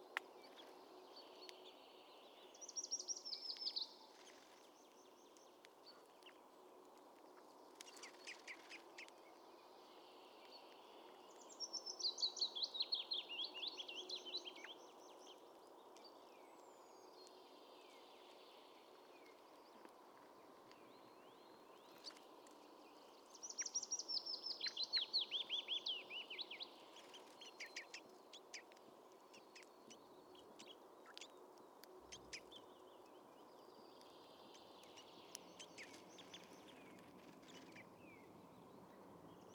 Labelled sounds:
Parrot Crossbill (Loxia pytyopsittacus)
- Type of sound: call